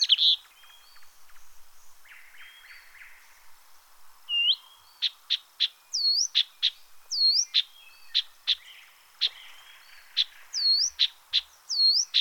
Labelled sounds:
Blyth's Reed Warbler (Acrocephalus dumetorum)